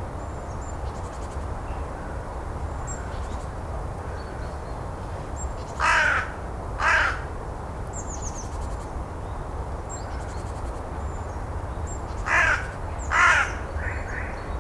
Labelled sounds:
Hooded Crow (Corvus cornix)
- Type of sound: call